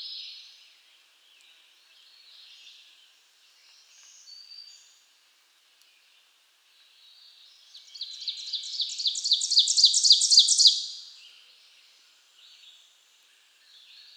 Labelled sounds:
Ovenbird (Seiurus aurocapilla)
- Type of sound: song